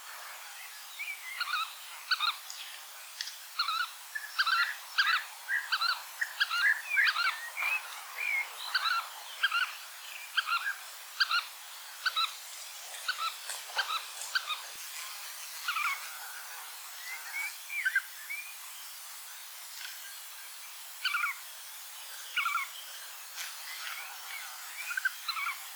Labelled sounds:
European Bee-eater (Merops apiaster)
- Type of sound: alarm call, call
- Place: Montaud, Hérault, Occitanie, France
- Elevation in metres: 120
- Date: 2017-05-27 09:00
- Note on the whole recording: Not a commonly heard type of call